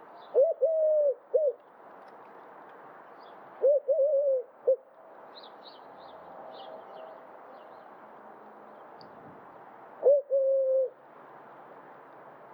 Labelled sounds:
Eurasian Collared Dove (Streptopelia decaocto)